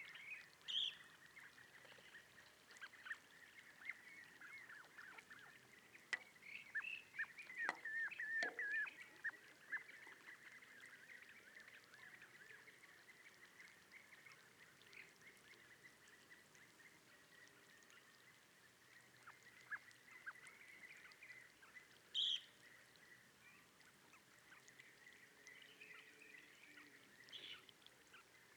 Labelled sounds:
Common Ringed Plover (Charadrius hiaticula)